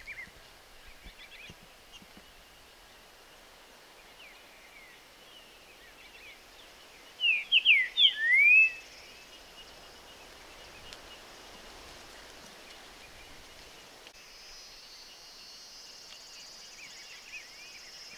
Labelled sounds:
Green-winged Saltator (Saltator similis)
- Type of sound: song